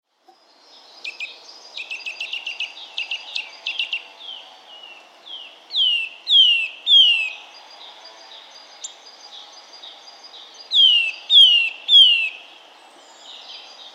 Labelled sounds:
Eurasian Nuthatch (Sitta europaea)
- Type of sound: call, song, brushcutter
- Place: Pedralba, Portor, A Baña, A Coruña, Galicia, Spain
- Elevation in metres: 260
- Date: 2022-03-26 11:00